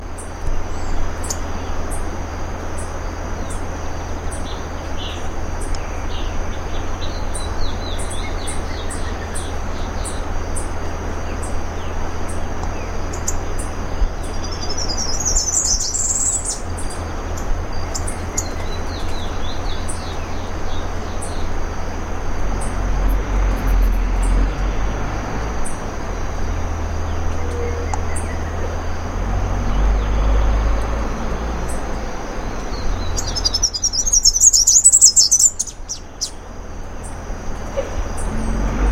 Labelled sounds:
Three-banded Warbler (Basileuterus trifasciatus)
- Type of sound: call, song
- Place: La Mesa, Pinas, El Oro Province., Ecuador
- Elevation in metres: 1100
- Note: 3 individuals (or more)